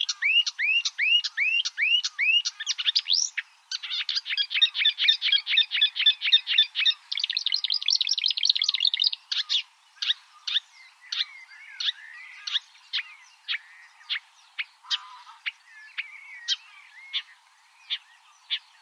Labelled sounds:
Marsh Warbler (Acrocephalus palustris)
- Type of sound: song